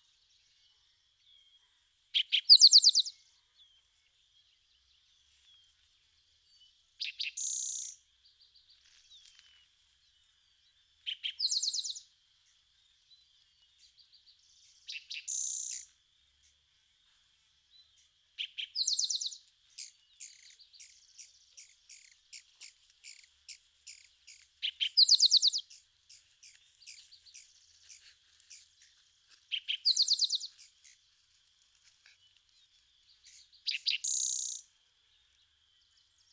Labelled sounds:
Spotted Towhee (Pipilo maculatus)
- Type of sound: song